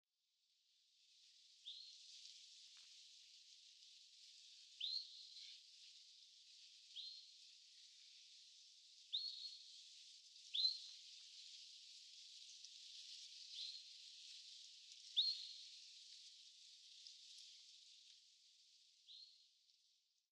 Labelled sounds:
Sombre Greenbul (Andropadus importunus)
- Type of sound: song
- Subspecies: importunus
- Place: Knysna Local Municipality (near Wilderness), Garden Route District Municipality, Western Cape, South Africa
- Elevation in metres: 0
- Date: 2022-12-05 15:58